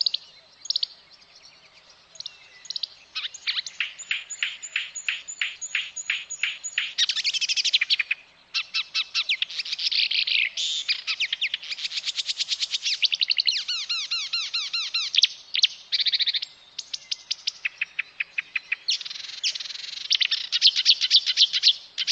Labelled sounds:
Marsh Warbler (Acrocephalus palustris)
- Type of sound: song